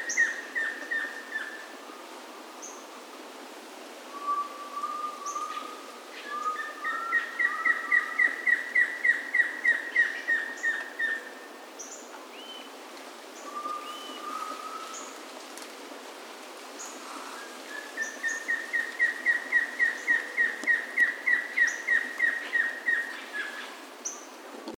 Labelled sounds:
Buff-throated Woodcreeper (Xiphorhynchus guttatus)
- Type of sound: song